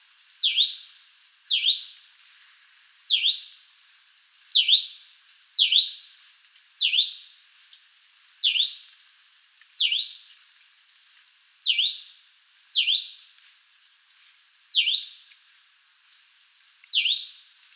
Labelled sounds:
Hutton's Vireo (Vireo huttoni)
- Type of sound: call
- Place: Cerro Pelón, Estado de México, Mexico
- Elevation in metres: 3000
- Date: 2019-02-22 12:30
- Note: wildtronics mono amplified DR 05 tascam